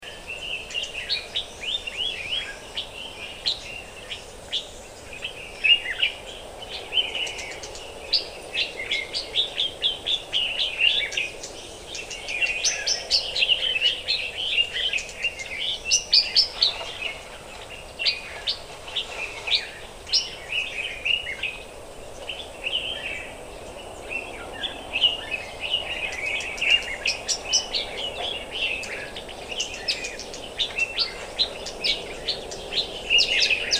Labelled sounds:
Red-faced Cisticola (Cisticola erythrops)
- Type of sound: call
- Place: South Luangwa National Park Home, Zambia
- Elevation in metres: 520
- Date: 2006-10-08 06:30
- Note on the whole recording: Wind & traffic affect recording